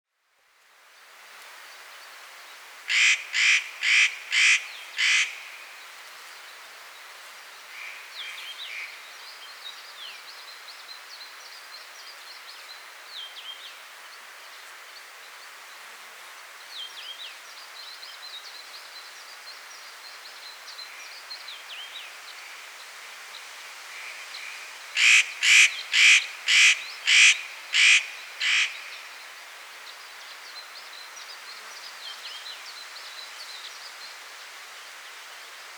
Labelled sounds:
Spotted Nutcracker (Nucifraga caryocatactes)
- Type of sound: call
- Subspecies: macrorhynchos
- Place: Berel, Altai, Kazakhstan
- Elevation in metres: 1200
- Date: 2013-07-04 16:00